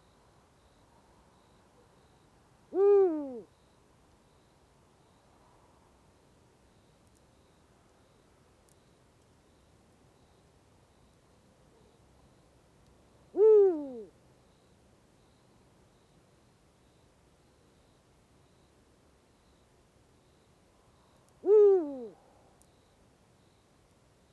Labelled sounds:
Eurasian Eagle-Owl (Bubo bubo)
- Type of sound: song